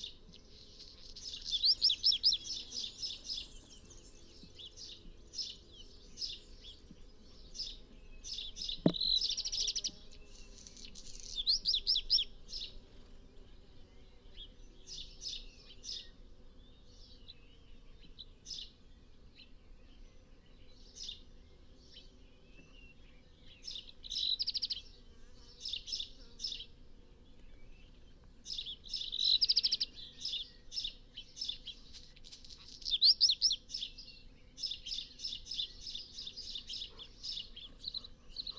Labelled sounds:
Black Redstart (Phoenicurus ochruros)